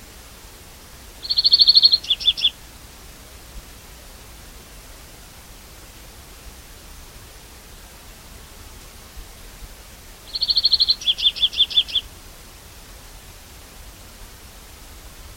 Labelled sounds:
European Greenfinch (Chloris chloris)
- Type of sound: song